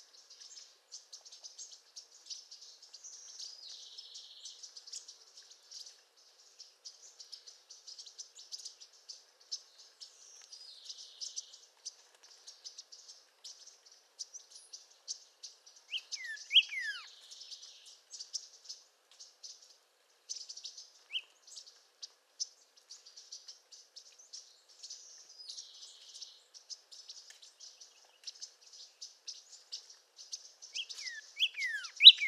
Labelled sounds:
Northern Cardinal (Cardinalis cardinalis)
- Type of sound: song